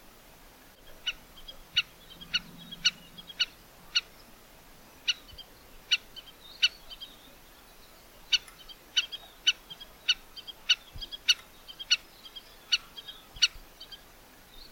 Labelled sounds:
Collared Pratincole (Glareola pratincola)
- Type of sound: alarm call, call
- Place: Los Palacios (Brazo del Este), Sevilla, Andalucía, Spain
- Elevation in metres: 0
- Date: 2020-06-09 14:30